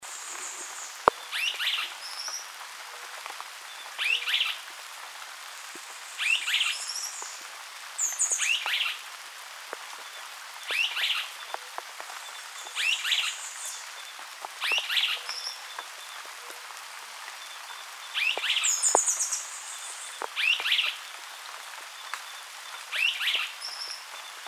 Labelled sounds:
Streaked Flycatcher (Myiodynastes maculatus)
- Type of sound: song
- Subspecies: solitarius
- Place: Morro de Calzada, San Martin, Peru
- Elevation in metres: 900
- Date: 2014-08-02 06:00
- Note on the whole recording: Natural dawn song from a bird singing in a small tree amid rocky slope at edge by upper parking lot. Dawn, barely light enough to see color, light rain. Seems indicative of local breeding